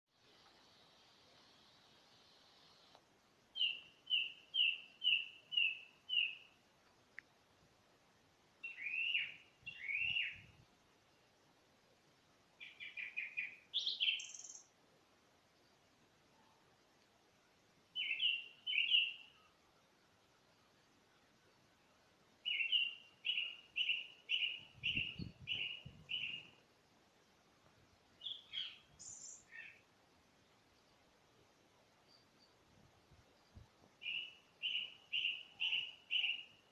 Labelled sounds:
Song Thrush (Turdus philomelos)
- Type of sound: Song
- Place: Saint-Quay-Portrieux, Côtes-d'Armor, Bretagne, France
- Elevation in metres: 40
- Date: 2017-06-24 17:30